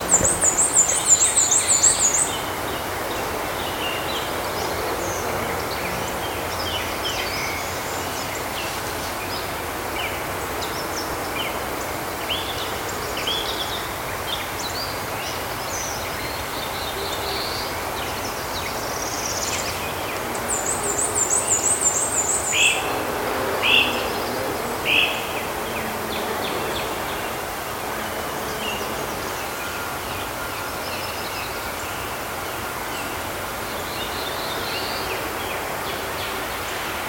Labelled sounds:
Black-and-white Warbler (Mniotilta varia)
- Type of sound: song
- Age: adult
- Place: Hawk Rise Sanctuary (near Linden), Union County, New Jersey, United States
- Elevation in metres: 0
- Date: 2020-05-07 07:30